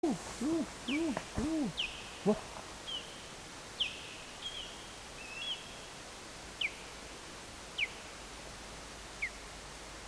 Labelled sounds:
Western Osprey (Pandion haliaetus)
- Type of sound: call
- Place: Yurinskiy Rayon, Mari El Republic, Russian Federation
- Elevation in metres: 70
- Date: 2019-08-21 07:30